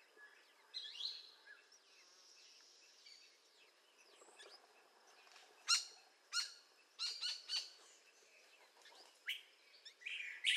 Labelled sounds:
Thick-billed Kingbird (Tyrannus crassirostris)
- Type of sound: call